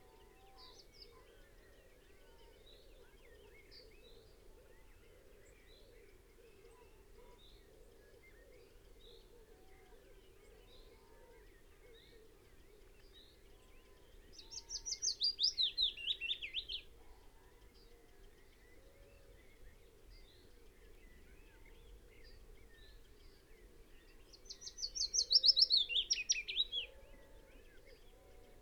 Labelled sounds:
Willow Warbler (Phylloscopus trochilus)
- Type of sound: song